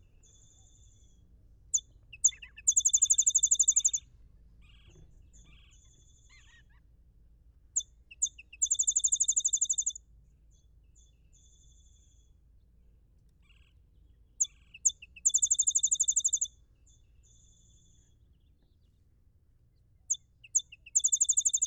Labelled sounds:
Rufous-winged Sparrow (Peucaea carpalis)
- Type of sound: song